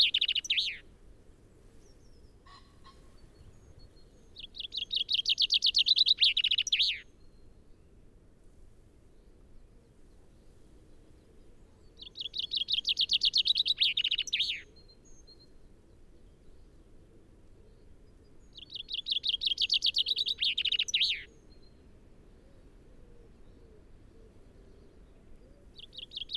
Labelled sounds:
Common Chaffinch (Fringilla coelebs)